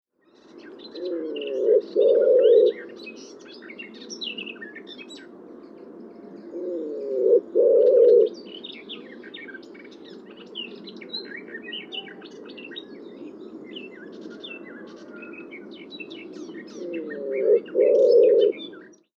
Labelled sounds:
Common Wood Pigeon (Columba palumbus)
- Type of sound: call
- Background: (Achtergrond: Zwartkop)
- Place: Tienen, Vlaams-Brabant, Belgium
- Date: 2009-05-02 07:30